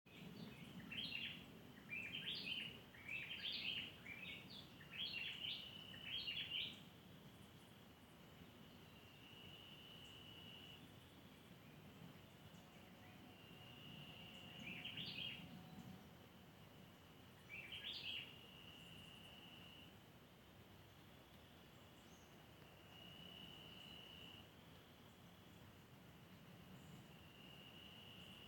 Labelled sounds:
Grey-breasted Wood Wren (Henicorhina leucophrys)
- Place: Finca El Carajo, Bucaramanga, Colombia
- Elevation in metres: 2200
- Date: 2022-07-02 09:30